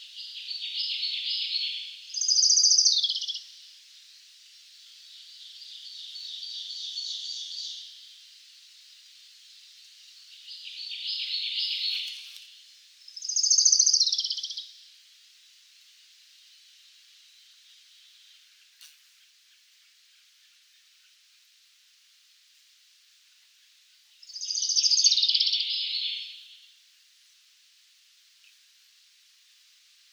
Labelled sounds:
Orange-crowned Warbler (Leiothlypis celata)
- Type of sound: song